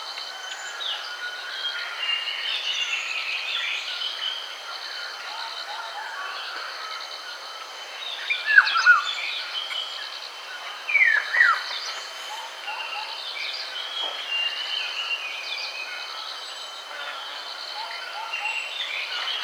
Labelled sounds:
Maroon Oriole (Oriolus traillii)